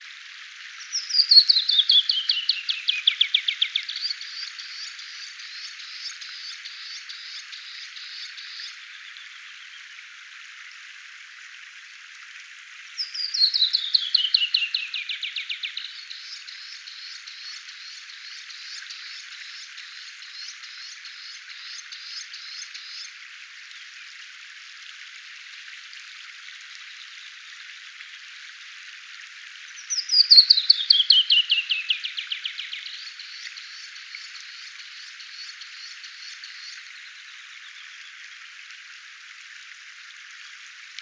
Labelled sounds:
Canyon Wren (Catherpes mexicanus)
- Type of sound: song
- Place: Kreutzberg Canyon Natural Area, Boerne, Kendall, Texas, United States
- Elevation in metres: 340
- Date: 2012-03-14 12:15
- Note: High pass filtering and noise removal applied to reduce sound of river between bird and microphone